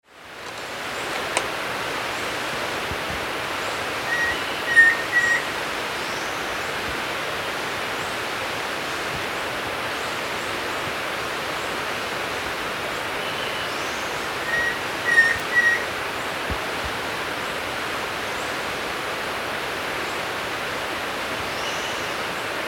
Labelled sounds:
White-bellied Antpitta (Grallaria hypoleuca)
- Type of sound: song
- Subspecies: castanea
- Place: Napo: 'Cabañas San Isidro', 1-2 km SW Cosanga, Ecuador
- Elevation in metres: 2100
- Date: 2002-03-18 17:25